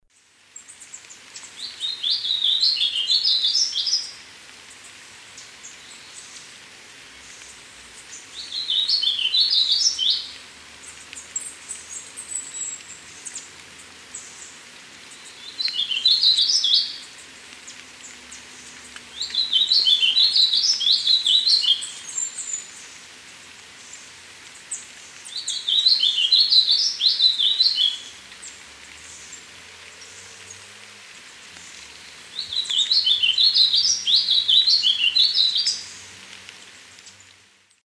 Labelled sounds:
Brown-capped Vireo (Vireo leucophrys)
- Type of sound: song
- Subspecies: josephae
- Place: Pichincha: Tandayapa ridge 3 km SSW Tandayapa, Ecuador
- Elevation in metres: 2250
- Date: 1996-05-05
- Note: Moore et al. 2013: Bird Sounds of Ecuador DVD Ref.: CXXXIIB 542-560